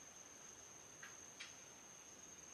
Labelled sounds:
Black-bellied Gnateater (Conopophaga melanogaster)
- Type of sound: call
- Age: adult
- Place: Trilha da castanheira - FLONA de Carajás, Brazil
- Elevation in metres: 700
- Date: 2023-09-10 7:16
- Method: in the hand